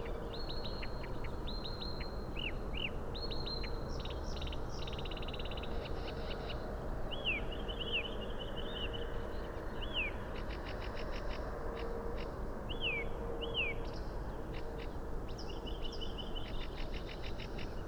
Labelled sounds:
Blyth's Reed Warbler (Acrocephalus dumetorum)
- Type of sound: song